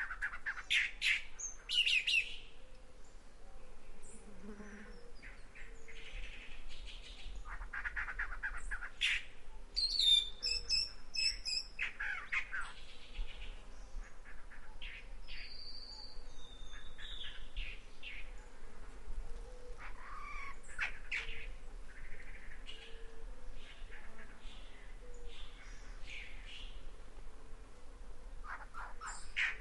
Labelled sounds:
Long-tailed Mockingbird (Mimus longicaudatus)
- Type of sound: song